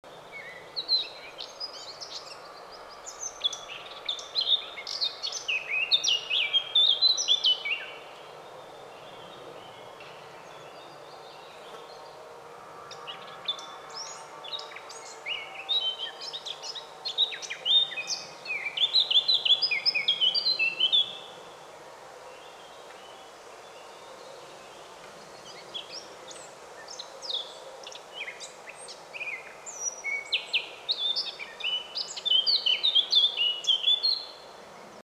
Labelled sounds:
Eurasian Blackcap (Sylvia atricapilla)
- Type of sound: song
- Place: Inowłódz, Dolina Pilicy, Poland
- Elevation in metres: 180
- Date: 2012-06-08 18:47